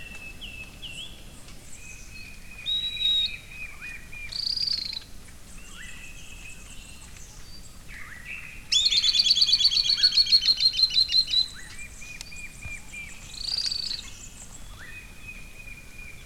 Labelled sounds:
Southern Beardless Tyrannulet (Camptostoma obsoletum)
- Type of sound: song